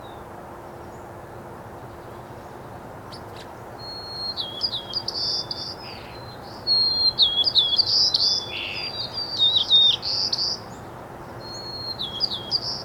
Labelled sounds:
White-crowned Sparrow (Zonotrichia leucophrys)
- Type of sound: song
- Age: adult
- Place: Glendale, Milwaukee County, Wisconsin, United States
- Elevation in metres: 200
- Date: 2019-05-11 11:17
- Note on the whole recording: Migratory WCSP ground feeding, and at feeding station and in adjacent flora in suburban backyard. Mixed evergreen and deciduous trees of locust, pine, Norway maple, American elm, honeysuckle, buckthorn, chestnut. Equipment: Sony ICD-AX412